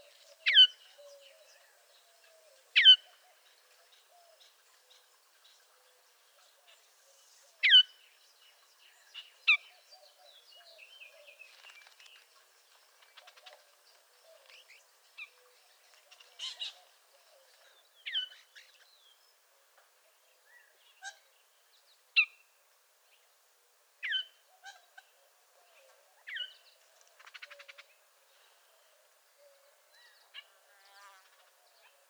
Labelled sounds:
Bullock's Oriole (Icterus bullockii)
- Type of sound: call